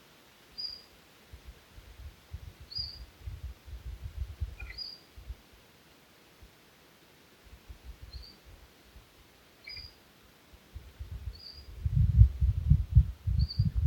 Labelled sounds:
Rough-legged Tyrannulet (Phyllomyias burmeisteri)
- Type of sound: call
- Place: Gomeral, Guaratinguetá, São Paulo, Brazil
- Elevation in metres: 1500
- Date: 2023-07-11 10:35